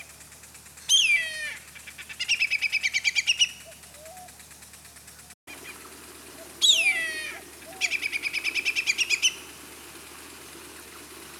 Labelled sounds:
Whistling Kite (Haliastur sphenurus)
- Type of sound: call
- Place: nr Fogg Dam, Litchfield Municipality, Northern Territory, Australia
- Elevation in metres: 10
- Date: 2009-09-13 08:00
- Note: perched; 2 cuts; 150Hz HPF; background lawn sprinklers